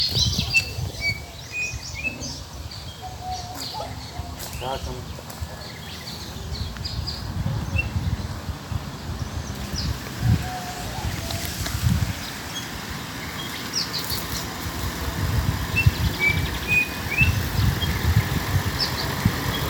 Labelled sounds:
Arafura Shrikethrush (Colluricincla megarhyncha)
- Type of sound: song
- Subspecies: parvula
- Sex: male
- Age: adult
- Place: Fogg Dam, Litchfield Municipality, Northern Territory, Australia
- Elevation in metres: 10
- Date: 2021-05-02 09:49